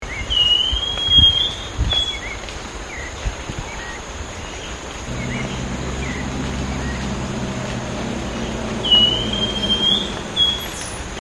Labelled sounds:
Northern Schiffornis (Schiffornis veraepacis)
- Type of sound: song
- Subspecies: dumicola
- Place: Altos del Maria, Panama
- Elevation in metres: 700
- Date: 2006-05-08 14:00